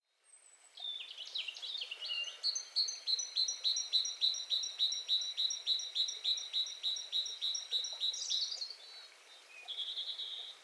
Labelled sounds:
Great Tit (Parus major)
- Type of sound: song
- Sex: male
- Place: Underhill Farm, Peak National Park, Staffordshire, England, United Kingdom
- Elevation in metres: 340
- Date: 2018-04-13 12:30
- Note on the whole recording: 7m above ground on exposed perch